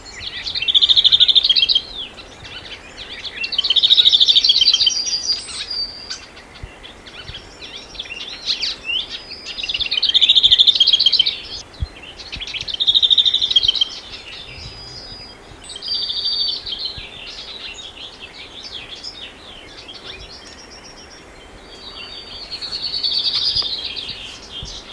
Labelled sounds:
Lesser Whitethroat (Curruca curruca)
- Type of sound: song
- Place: Gedser, Frisenfelt pond, Denmark
- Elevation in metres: 4
- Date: 2014-06-09 03:58
- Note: Not typical song from this range - see note on other recordings of this bird (both year 2013 and 2014)